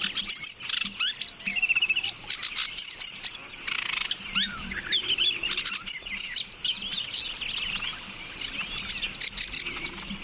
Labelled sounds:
Sedge Warbler (Acrocephalus schoenobaenus)
- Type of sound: song